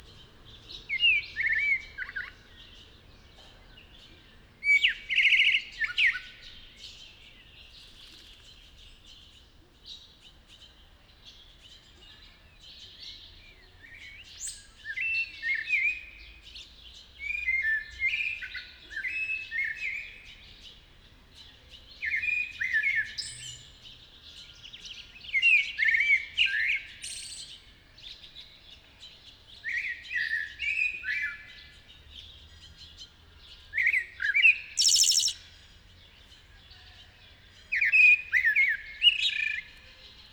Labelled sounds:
Rufous-backed Thrush (Turdus rufopalliatus)
- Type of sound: song
- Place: MEX, Oax, oaxaca Jardin Botanico, Mexico
- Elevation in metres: 1600
- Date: 2020-04-26 10:00